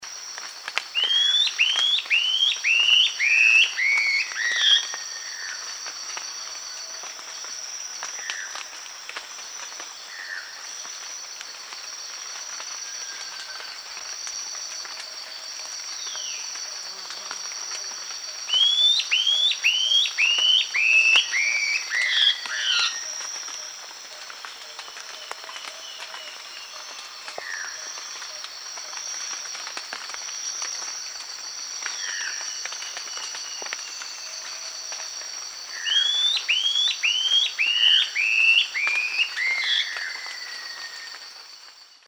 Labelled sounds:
White-throated Antbird (Oneillornis salvini)
- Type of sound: song
- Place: Reserva Extrativista Alto Juruá. Pedra Pintada, Brazil
- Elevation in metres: 230
- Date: 1999-09-16 17:30